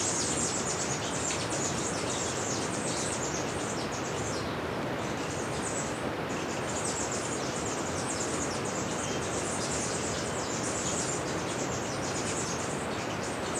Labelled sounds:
Tyrian Metaltail (Metallura tyrianthina)
- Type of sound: call